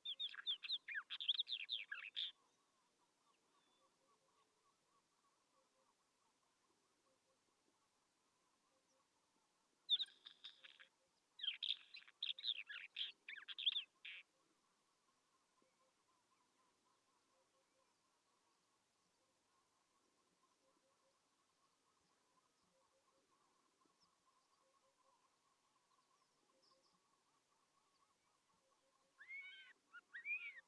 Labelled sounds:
Isabelline Wheatear (Oenanthe isabellina)
- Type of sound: song